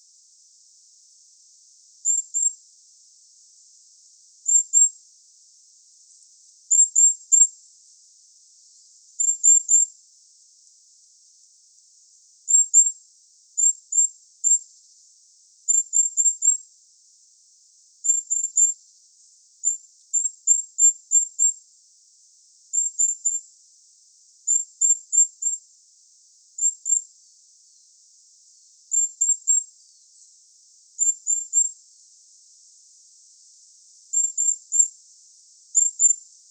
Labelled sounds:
Common Firecrest (Regulus ignicapilla)
- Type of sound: contact call